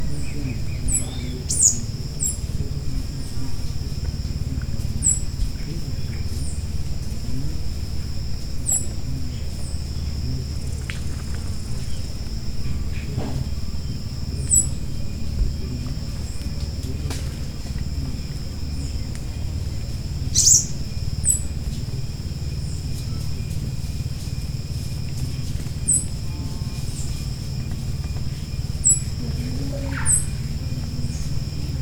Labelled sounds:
Yellow-bellied Dacnis (Dacnis flaviventer)
- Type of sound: song
- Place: CICRA, Madre de Dios, PE, Peru
- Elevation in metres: 350
- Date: 2006-09-09 10:45
- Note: Habitat: Edge of clearing. Weather: Clear, humid. Perch height: 5m. Distance to observer: 8m. Id-ed by: Sight. Sex of main vocalizer: ?. Number vocalizing: 2